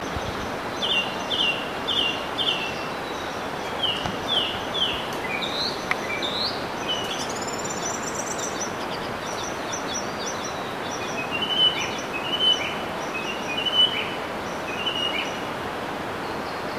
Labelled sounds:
Song Thrush (Turdus philomelos)
- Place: Routeburn, New Zealand
- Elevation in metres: 200
- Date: 2011-11-08